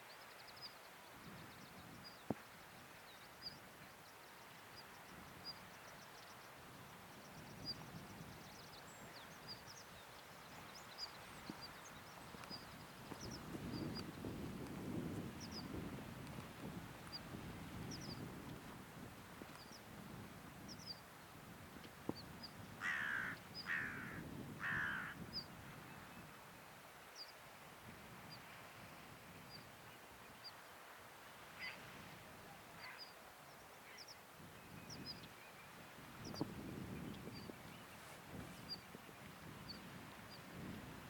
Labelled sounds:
Northern Wheatear (Oenanthe oenanthe)
- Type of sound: alarm call